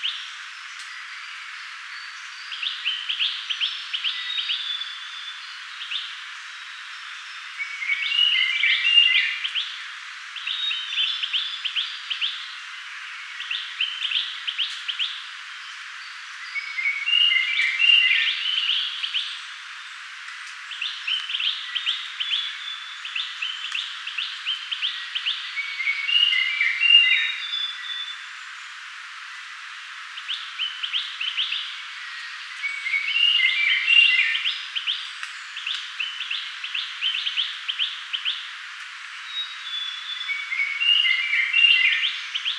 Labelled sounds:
Dapple-throat (Arcanator orostruthus)
- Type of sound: song